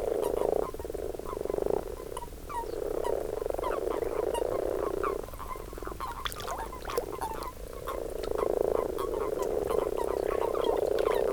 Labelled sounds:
Common Frog (Rana temporaria)
- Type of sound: advertisement call